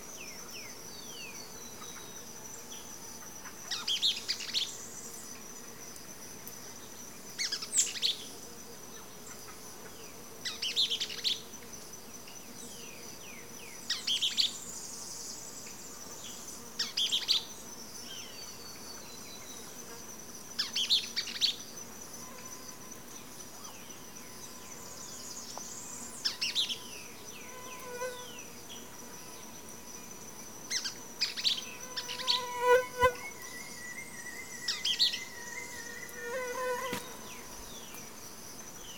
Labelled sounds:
Mouse-colored Tyrannulet (Phaeomyias murina)
- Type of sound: song